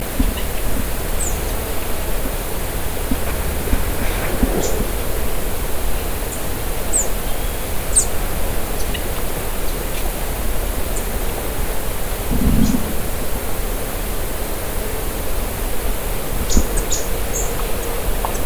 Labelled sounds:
Burnished-buff Tanager (Stilpnia cayana)
- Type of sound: call
- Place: Panga Research Station, Minas Gerais, Brazil
- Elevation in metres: 700
- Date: 2011-05-16 15:00
- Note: a pair up in a tree. Together with White-bellied Warbler and others, in a small group. Gallery forest